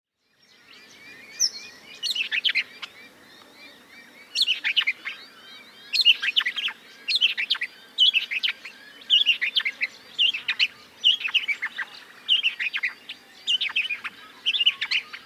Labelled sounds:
Red-rumped Parrot (Psephotus haematonotus)
- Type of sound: call, song
- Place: Yathong Nature Reserve, Eastern Boundary, New South Wales, Australia
- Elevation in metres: 190
- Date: 2021-10-05 09:30